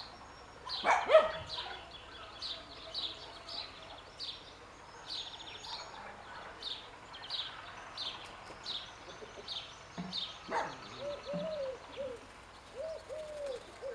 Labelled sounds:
Common Wood Pigeon (Columba palumbus)
- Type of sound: song